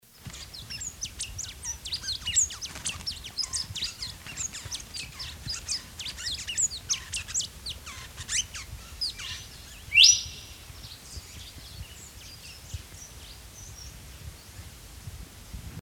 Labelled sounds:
Andean Tinamou (Nothoprocta pentlandii)
- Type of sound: song
- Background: Compsospiza baeri (chase calls)
- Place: Salta: Finca El Candado, Argentina
- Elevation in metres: 3000
- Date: 2012-11-11 11:30
- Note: Bushy canyon. From one of 2 birds feeding 20 m apart (pair?)